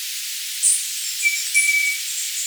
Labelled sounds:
Equatorial Antpitta (Grallaria saturata)
- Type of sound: call, song
- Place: Reserva Yanacocha, Volcan Pichincha, Pichincha, Ecuador
- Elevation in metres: 3500
- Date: 2012-03-16 10:33
- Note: a single two-note call given by a bird feeding at a worm-feeding station